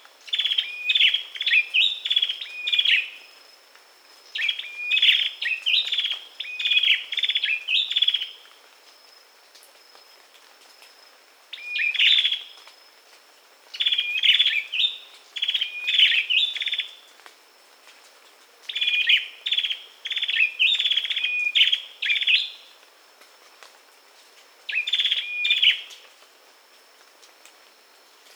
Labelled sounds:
Olive-backed Tailorbird (Orthotomus sepium)
- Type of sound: song